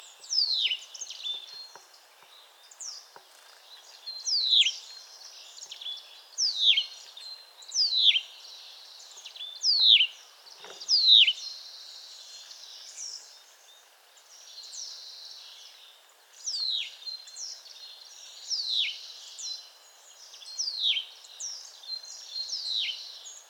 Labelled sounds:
Hutton's Vireo (Vireo huttoni)
- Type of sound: song
- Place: Oax, Mex, arroyo Guacamayas, Mexico
- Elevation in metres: 2700
- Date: 2021-06-22 10:00